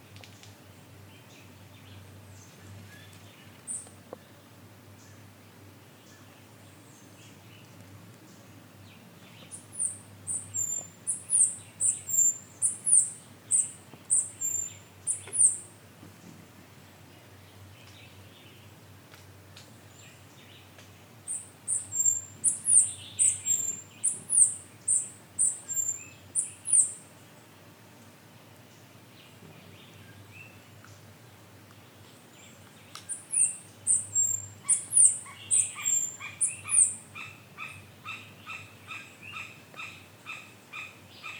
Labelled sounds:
Puerto Rican Spindalis (Spindalis portoricensis)
- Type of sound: song